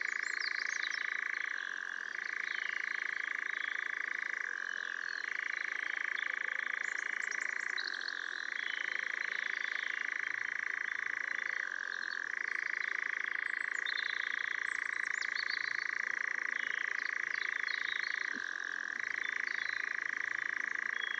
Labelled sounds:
European Nightjar (Caprimulgus europaeus)
- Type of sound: song